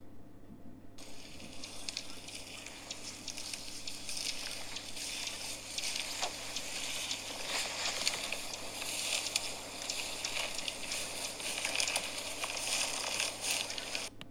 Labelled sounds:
Dusky Warbler (Phylloscopus fuscatus)
- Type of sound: call
- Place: North Norfolk District (near Holkham), Norfolk, England, United Kingdom
- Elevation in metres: 0
- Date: 2021-11-29 11:00